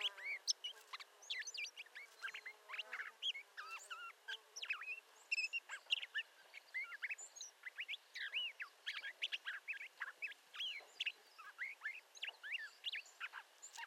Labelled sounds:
Curve-billed Thrasher (Toxostoma curvirostre)
- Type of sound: whisper song